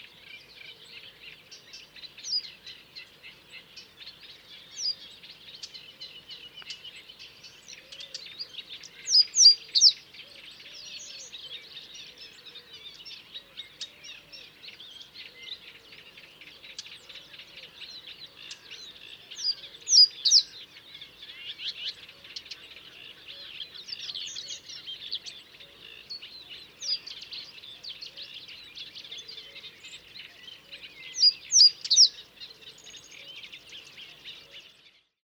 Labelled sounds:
Common Reed Bunting (Emberiza schoeniclus)
- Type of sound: song